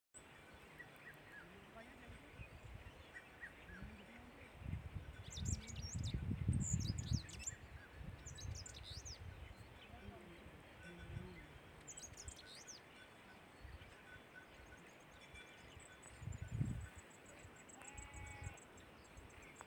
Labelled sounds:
Straw-tailed Whydah (Vidua fischeri)
- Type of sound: song
- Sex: male
- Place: Osoit, oloitoktok, Kenya
- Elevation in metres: 1400
- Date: 2020-02-03
- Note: bird singing on top of a small tree